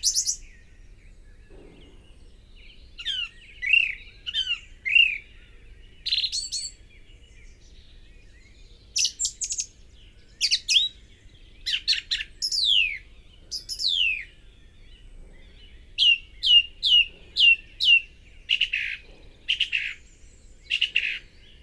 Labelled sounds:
Song Thrush (Turdus philomelos)
- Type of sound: song